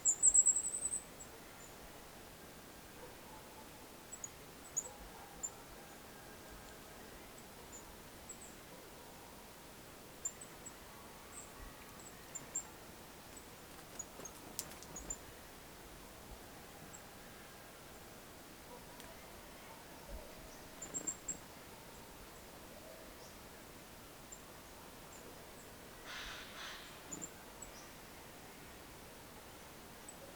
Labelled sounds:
Common Firecrest (Regulus ignicapilla)
- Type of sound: call